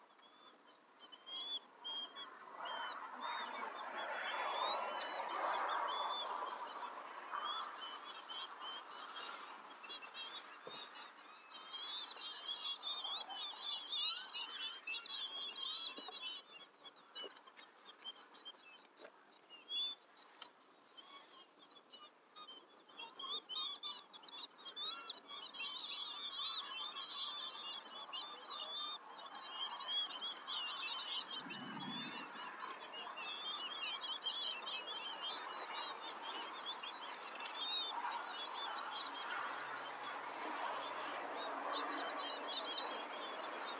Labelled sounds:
Northern Lapwing (Vanellus vanellus)
- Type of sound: call
- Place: 合和村, Yuanchang Township, Yunlin County, Taiwan
- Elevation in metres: 10
- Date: 2024-01-21 14:00